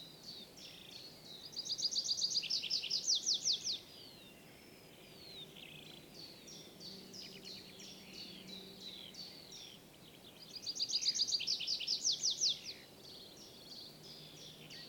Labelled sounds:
Tree Pipit (Anthus trivialis)
- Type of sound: song